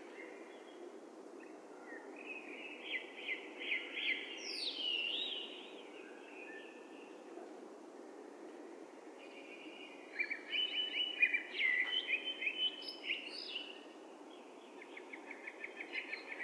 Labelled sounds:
Chinese Blackbird (Turdus mandarinus)
- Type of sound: dawn song